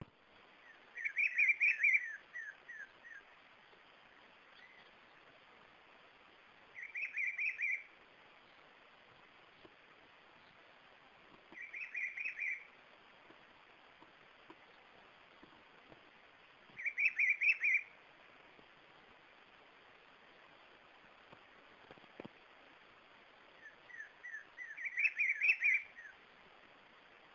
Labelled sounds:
Rufous-browed Peppershrike (Cyclarhis gujanensis)
- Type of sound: song
- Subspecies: ochrocephala
- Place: Taquaril - Petrópolis, Brazil
- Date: 2007-07-24 09:13